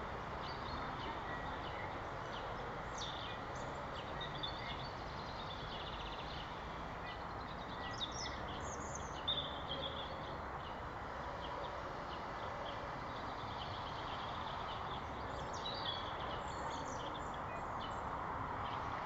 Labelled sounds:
Eurasian Bullfinch (Pyrrhula pyrrhula)
- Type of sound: song